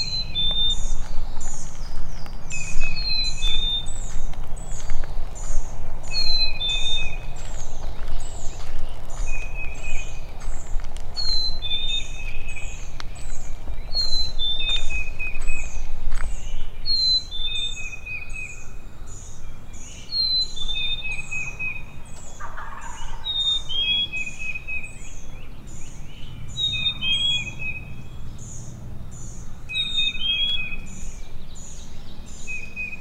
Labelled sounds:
Black-capped Chickadee (Poecile atricapillus)
- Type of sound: song